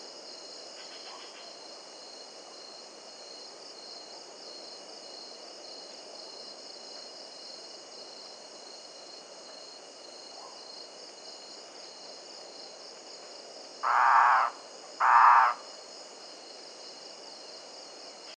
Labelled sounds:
Sunda Frogmouth (Batrachostomus cornutus)
- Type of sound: call